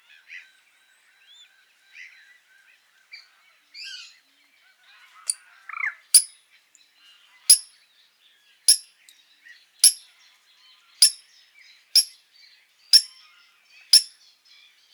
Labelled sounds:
Eurasian Coot (Fulica atra)
- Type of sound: alarm call
- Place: Hensies, Hainaut, Wallonie, Belgium
- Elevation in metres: 20
- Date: 2019-07-01 10:30